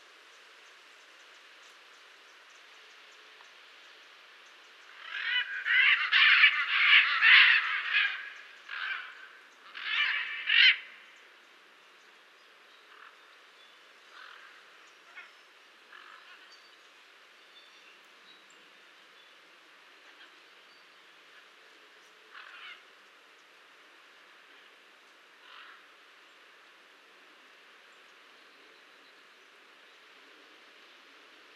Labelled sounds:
Military Macaw (Ara militaris)
- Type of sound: call